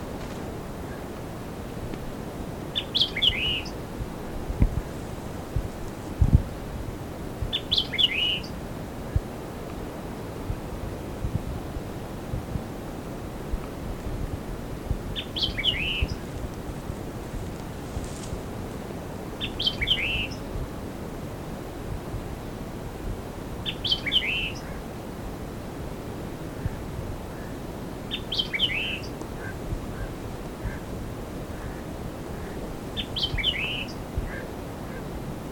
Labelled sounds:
White-eyed Vireo (Vireo griseus)
- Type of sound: song